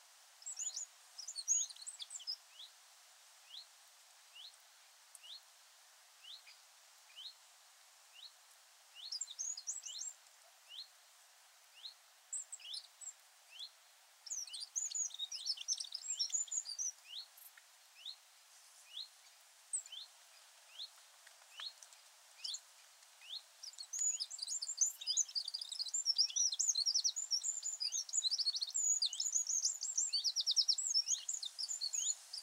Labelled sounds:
Eurasian Wren (Troglodytes troglodytes)